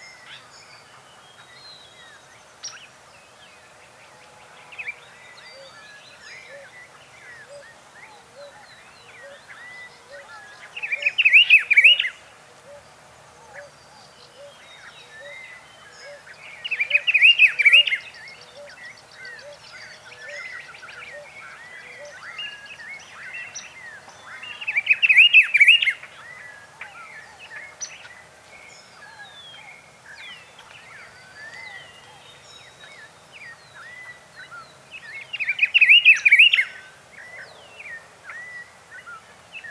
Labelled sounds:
Rufous-browed Peppershrike (Cyclarhis gujanensis)
- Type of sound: song